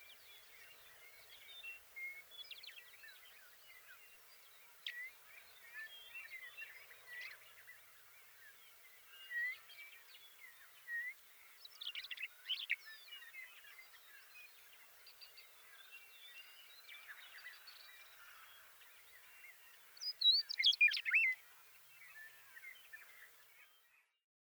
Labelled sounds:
Western Meadowlark (Sturnella neglecta)